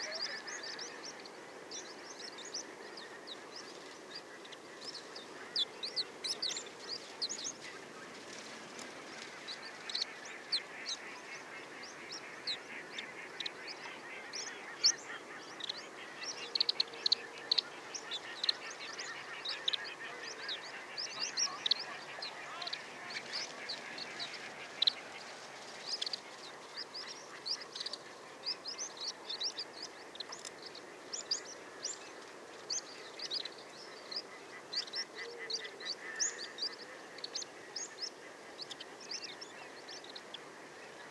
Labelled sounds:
Lapland Longspur (Calcarius lapponicus)